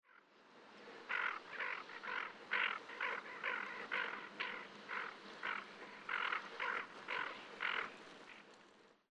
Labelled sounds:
Tufted Duck (Aythya fuligula)
- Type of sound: call
- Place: Lewsze Peatworks, Podlaskie Voivodeship, Poland
- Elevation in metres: 140
- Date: 2017-05-28 16:00